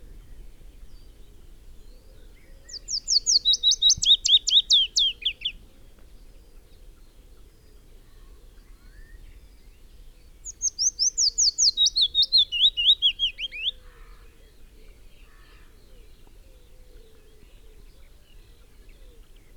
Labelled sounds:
Willow Warbler (Phylloscopus trochilus)
- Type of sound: song
- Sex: male
- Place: Ryedale District (near West Lutton), North Yorkshire, England, United Kingdom
- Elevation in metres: 100
- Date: 2012-04-21 07:08
- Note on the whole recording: Willow warbler soundscape ... not filtered ... parabolic